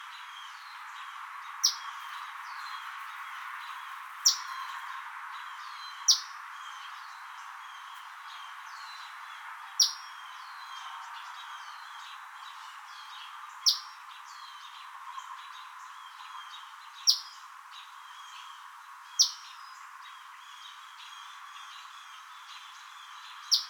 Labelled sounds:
Eastern Phoebe (Sayornis phoebe)
- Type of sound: call
- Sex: female
- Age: adult
- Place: Norman, Cleveland County, Oklahoma, United States
- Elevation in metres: 360
- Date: 2020-06-06 20:45
- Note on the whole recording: Female bird on nest with four eggs